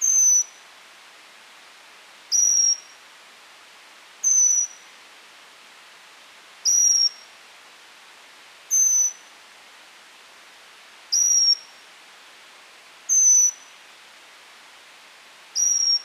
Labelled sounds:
Pygmy Cupwing (Pnoepyga pusilla)
- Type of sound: song